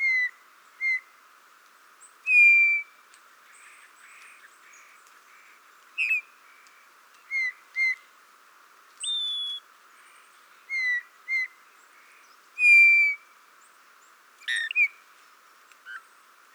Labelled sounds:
Eurasian Bullfinch (Pyrrhula pyrrhula)
- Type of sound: song